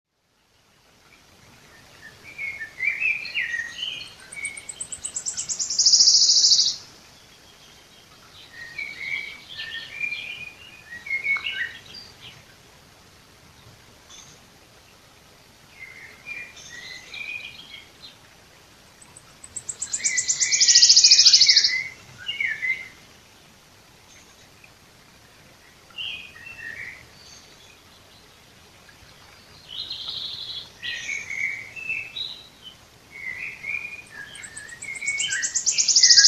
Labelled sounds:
Wood Warbler (Phylloscopus sibilatrix)
- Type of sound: song
- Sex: male
- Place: Oryaa, Strelcha, Pazardzhik Province, Bulgaria
- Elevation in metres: 600
- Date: 2016-04-25 17:08